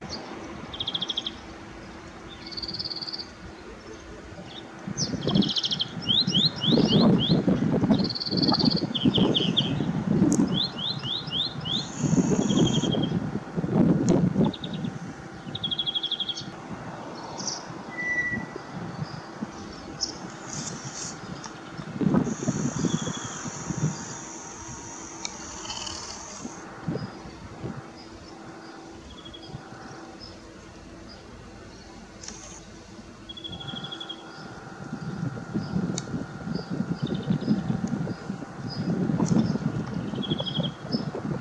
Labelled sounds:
European Greenfinch (Chloris chloris)
- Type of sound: song
- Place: Faia, Sernancelhe, Viseu, Portugal
- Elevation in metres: 550
- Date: 2019-04-05 18:30
- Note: Chloris chloris thank you all